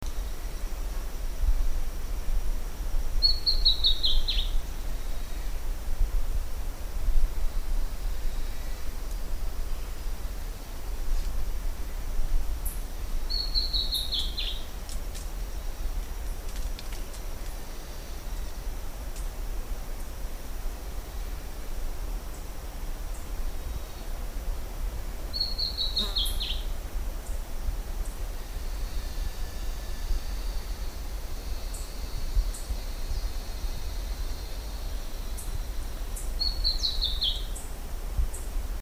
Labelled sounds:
Bertoni's Antbird (Drymophila rubricollis)
- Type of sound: song
- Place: Angelina, Santa Catarina, Brazil
- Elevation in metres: 590
- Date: 2010-02-01 12:05